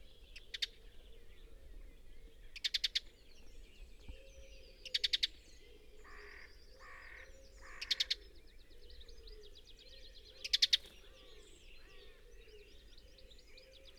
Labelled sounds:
Eurasian Tree Sparrow (Passer montanus)
- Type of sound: call
- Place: Ryedale District (near Helperthorpe), North Yorkshire, England, United Kingdom
- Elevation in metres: 80
- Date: 2015-06-12 04:29